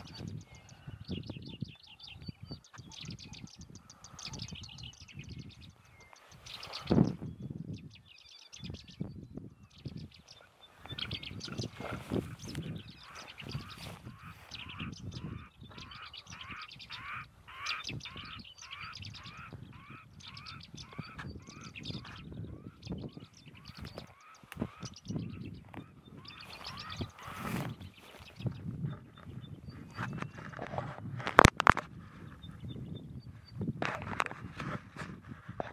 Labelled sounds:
Melodious Lark (Mirafra cheniana)